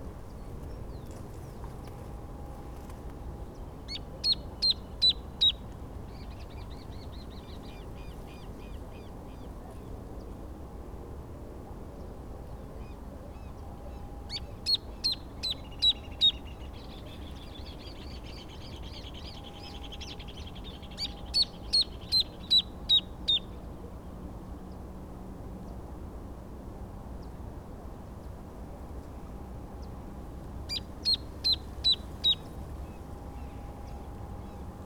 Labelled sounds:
Freckle-breasted Thornbird (Phacellodomus striaticollis)
- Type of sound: song